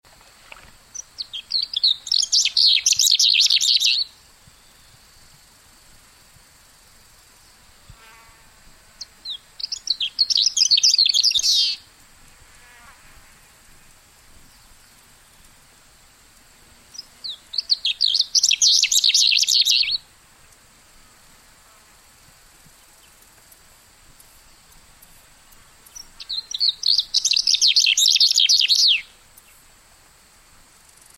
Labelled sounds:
Fawn-colored Lark (Calendulauda africanoides)
- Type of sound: song
- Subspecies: makarikari
- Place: Mahango Game Park, Namibia
- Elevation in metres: 1000
- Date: 2009-11-20 9:38